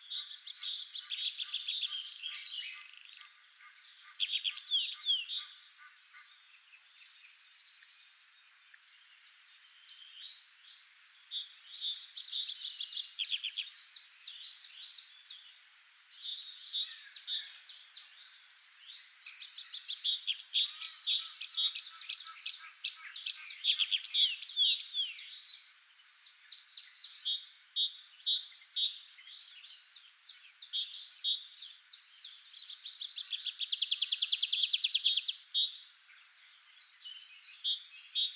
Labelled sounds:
Tree Pipit (Anthus trivialis)
- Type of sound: song